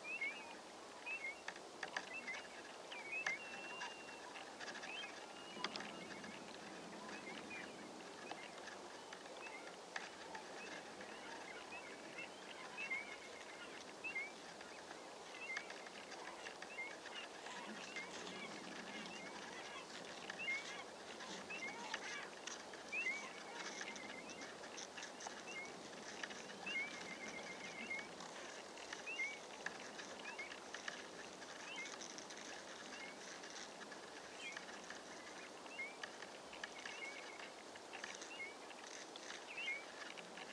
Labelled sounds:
Pacific Golden Plover (Pluvialis fulva)